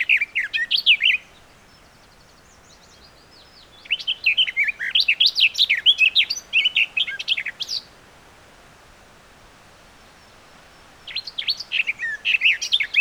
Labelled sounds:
Garden Warbler (Sylvia borin)